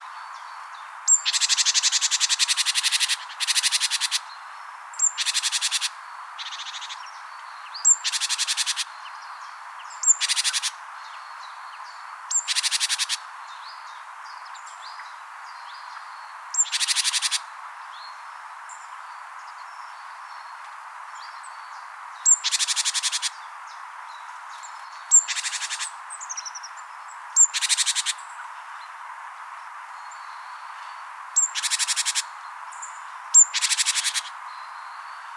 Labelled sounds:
Great Tit (Parus major)
- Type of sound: scolding
- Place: Augsburg, Lech km 47, 0--km 50, 4, Germany
- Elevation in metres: 500
- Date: 2014-09-30 08:00